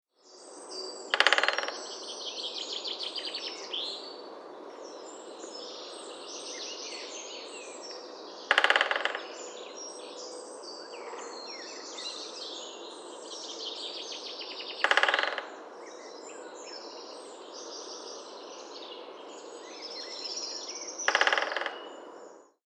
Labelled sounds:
Great Spotted Woodpecker (Dendrocopos major)